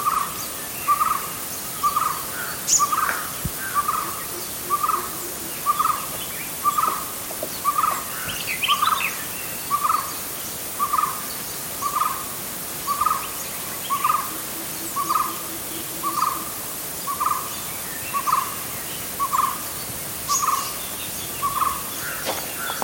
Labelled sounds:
White-cheeked Barbet (Psilopogon viridis)
- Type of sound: song
- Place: Tamhini, Pune, India
- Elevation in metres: 600
- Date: 2011-04-09 17:36